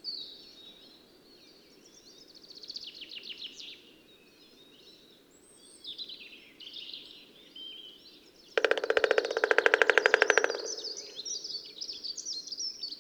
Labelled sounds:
Eurasian Three-toed Woodpecker (Picoides tridactylus)
- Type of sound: drumming